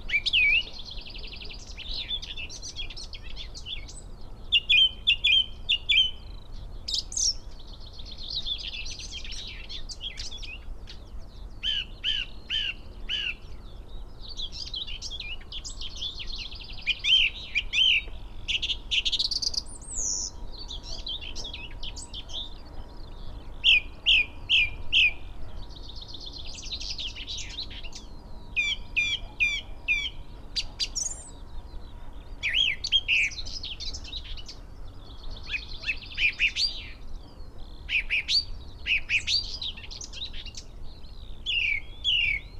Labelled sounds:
Song Thrush (Turdus philomelos)
- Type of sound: song